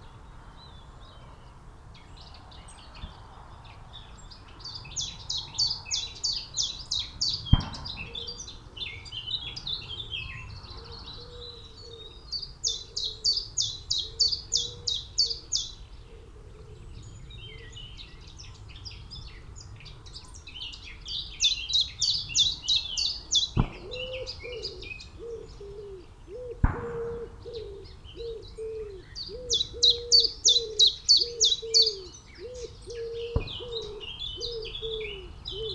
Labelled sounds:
Common Chiffchaff (Phylloscopus collybita)
- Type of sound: song